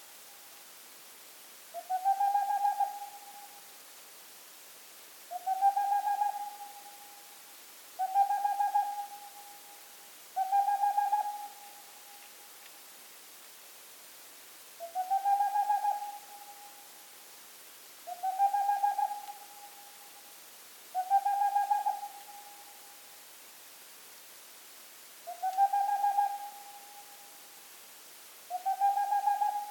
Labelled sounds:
Boreal Owl (Aegolius funereus)
- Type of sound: song